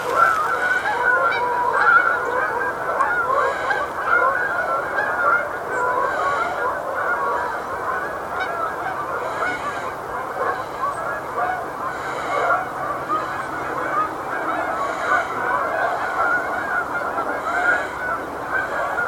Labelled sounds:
Canada Goose (Branta canadensis)
- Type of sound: flight call
- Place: Miami Whitewater Forest Park wetlands, Crosby Township (near Harrison), Hamilton County, Ohio, United States
- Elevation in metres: 180
- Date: 2021-12-14 07:48
- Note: Part of large flock (total count 124 birds) taking off from the marsh and flying over the trees. Some veered off away from recordist, but others came quite close